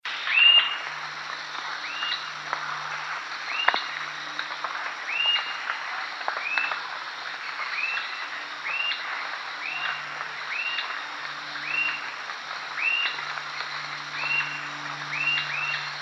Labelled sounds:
Bluish-fronted Jacamar (Galbula cyanescens)
- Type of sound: call, song
- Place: Rio Cuchichá, Parque Estadual Chandless, Manoel Urbano, Acre, Brazil
- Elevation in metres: 200
- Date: 2008-02-24 14:50
- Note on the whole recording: DCB 610-5, natural and after play-back